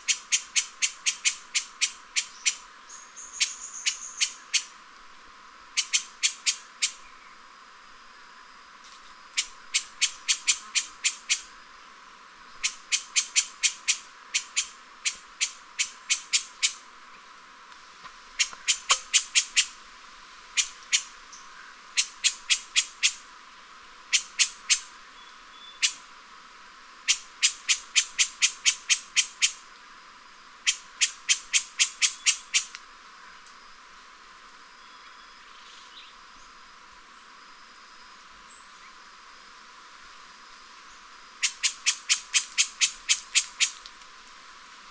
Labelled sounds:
Red-crowned Ant Tanager (Habia rubica)
- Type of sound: call